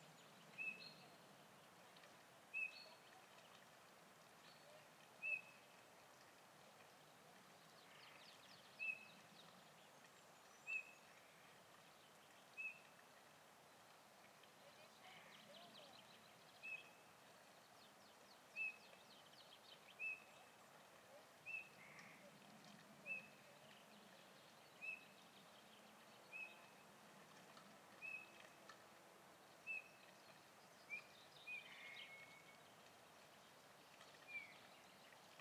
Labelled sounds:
Eurasian Bullfinch (Pyrrhula pyrrhula)
- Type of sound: song